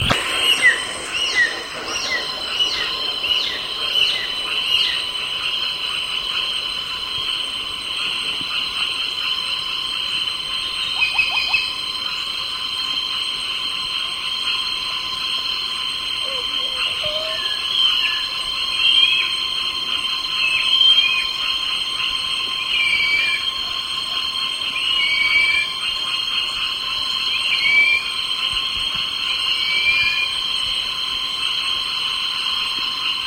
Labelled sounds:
Black-capped Lory (Lorius lory)
- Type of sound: song
- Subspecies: viridicrissalis
- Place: Waropen Atas, Papua, Indonesia
- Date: 2007-05-04 17:38